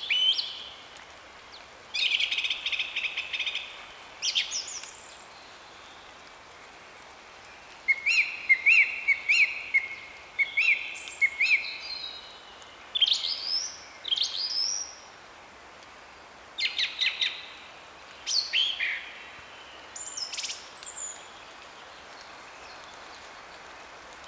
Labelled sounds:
Song Thrush (Turdus philomelos)
- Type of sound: song